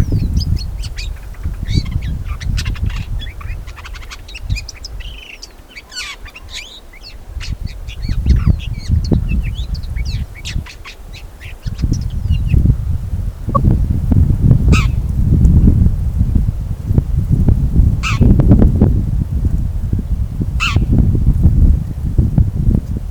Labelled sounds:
Brown Shrike (Lanius cristatus)